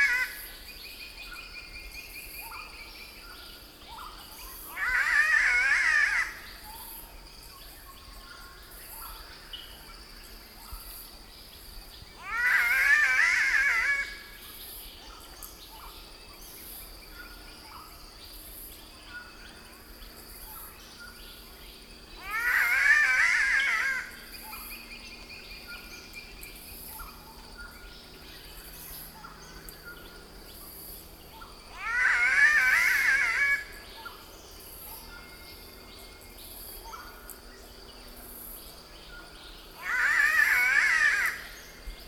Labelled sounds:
Black-eared Catbird (Ailuroedus melanotis)
- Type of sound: song